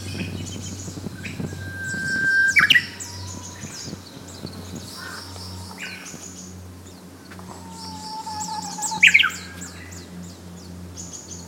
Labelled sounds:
Japanese Bush Warbler (Horornis diphone)
- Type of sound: song
- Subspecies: restrictus
- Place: Yambaru area, Okinawa, Japan
- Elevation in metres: 130
- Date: 2018-03-09 08:00
- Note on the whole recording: Different individual to that in XC408977